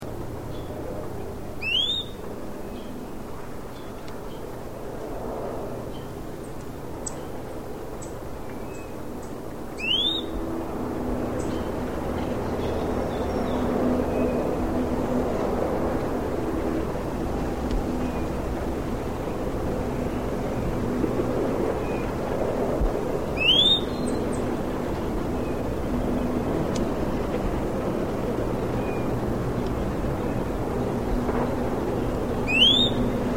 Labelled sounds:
Fuscous Flycatcher (Cnemotriccus fuscatus)
- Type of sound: whistles
- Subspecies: bimaculatus
- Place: Botanical garden of Santa Cruz, Santa Cruz, Bolivia
- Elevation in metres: 350
- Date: 1995-08-30 8:40